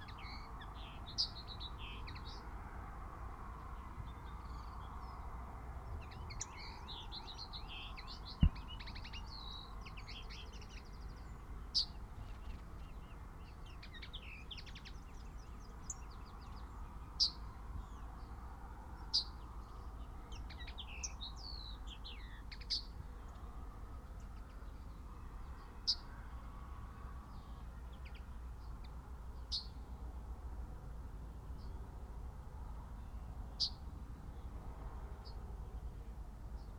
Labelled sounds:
Yellowhammer (Emberiza citrinella)
- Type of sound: call